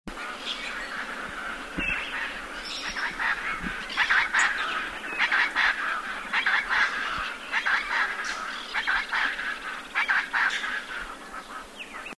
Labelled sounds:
Chaco Chachalaca (Ortalis canicollis)
- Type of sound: morning chorus
- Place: Laguna Capitan, Cuenca Upper Yacare Sur, Dpto Presidente Hayes, Paraguay
- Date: 2007-10-02 6:00
- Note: morning chorus